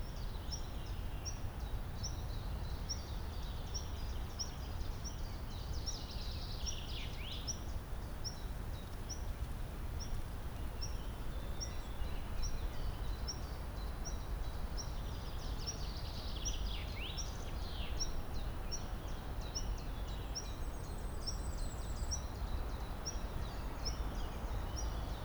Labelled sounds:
Tree Pipit (Anthus trivialis)